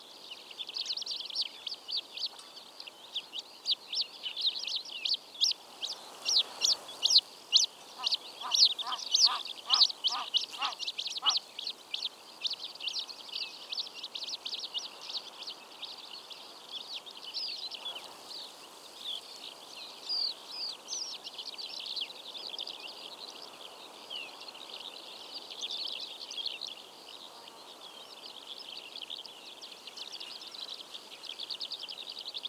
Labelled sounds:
Mediterranean Short-toed Lark (Alaudala rufescens)
- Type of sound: call, flight call, song
- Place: Aljarafe (near Isla Mayor), Sevilla, Andalucía, Spain
- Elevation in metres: 0
- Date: 2018-05-07 09:00